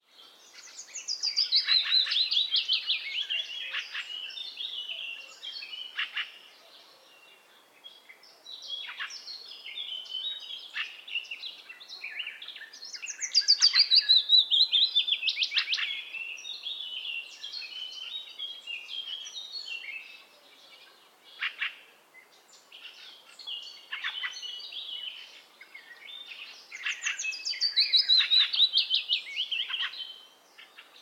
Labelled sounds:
Willow Warbler (Phylloscopus trochilus)
- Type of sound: song
- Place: Mścichy, Gmina Radziłów, grajewski, podlaskie, Poland
- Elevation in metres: 100
- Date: 2022-06-05 19:55